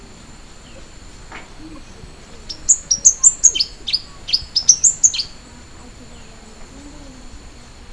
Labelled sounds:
White-chinned Myzomela (Myzomela albigula)
- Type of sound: song
- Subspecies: albigula
- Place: Damunu, Rossel I, Milne Bay Province, Papua New Guinea
- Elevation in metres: 120
- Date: 2017-04-29 07:30